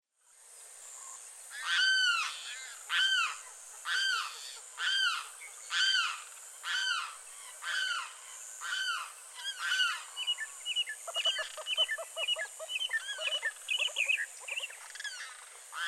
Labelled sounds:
Limpkin (Aramus guarauna)
- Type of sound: call, flight call
- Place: Viera Wetlands, Florida, United States
- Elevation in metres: 10
- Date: 2008-07-23
- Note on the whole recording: two birds in the marsh